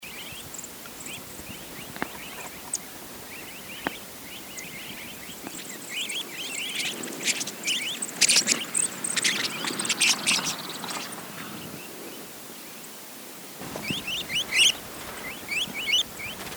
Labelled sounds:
Bright-rumped Yellow Finch (Sicalis uropigyalis)
- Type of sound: call
- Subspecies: uropigyalis
- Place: Salta: Salar de Rincón, Argentina
- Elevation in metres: 3740
- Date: 2007-04-20 06:30
- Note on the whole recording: Edge of salt lake